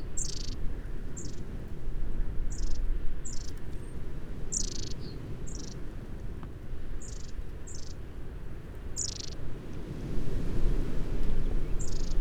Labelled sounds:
Long-tailed Tit (Aegithalos caudatus)
- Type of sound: call